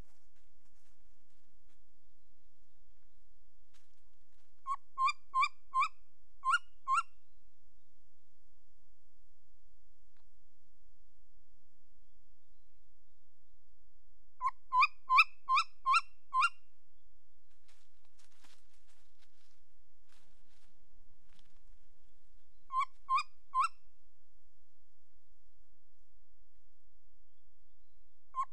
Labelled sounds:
Tawny Owl (Strix aluco)
- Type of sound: call